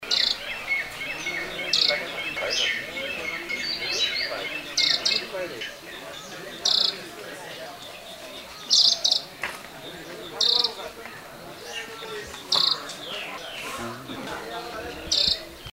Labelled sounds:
Little Pied Flycatcher (Ficedula westermanni)
- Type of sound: call
- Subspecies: australorientis
- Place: Kaziranga National Park entrance gate, Assam, India
- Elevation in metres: 80
- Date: 2012-11-25 07:00